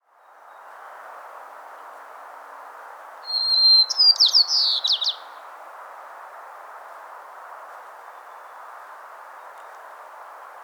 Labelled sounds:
White-crowned Sparrow (Zonotrichia leucophrys)
- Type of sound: dawn song, song
- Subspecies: pugetensis
- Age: adult
- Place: Willamette Valley (near Eugene), Lane County, Oregon, United States
- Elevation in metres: 120
- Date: 2021-04-14 05:53
- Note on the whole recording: Unusual dialect not typical of northern Willamette Valley or northern coast of Oregon, but similar to a bird recorded here a year ago